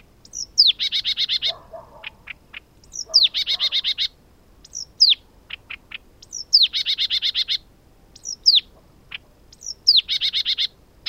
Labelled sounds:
Blyth's Reed Warbler (Acrocephalus dumetorum)
- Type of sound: song